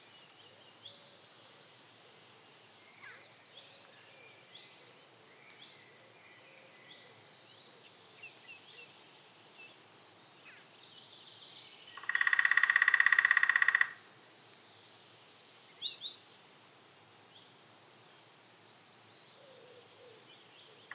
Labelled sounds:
Lesser Spotted Woodpecker (Dryobates minor)
- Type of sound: drumming